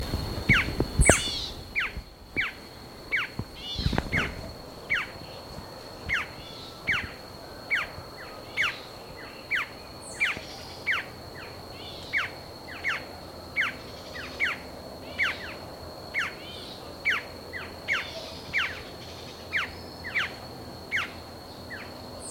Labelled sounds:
Plain Antvireo (Dysithamnus mentalis)
- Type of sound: song
- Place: Alta Floresta Eventos - Av. Samambaia Campus UFGO., Brazil
- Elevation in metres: 800
- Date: 2016-05-07 08:00